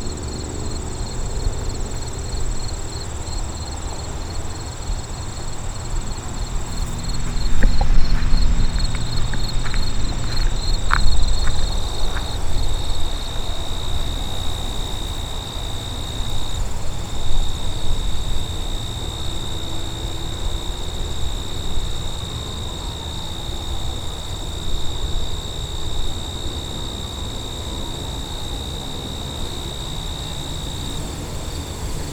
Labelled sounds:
Black-horned tree cricket (Oecanthus nigricornis)
- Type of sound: calling song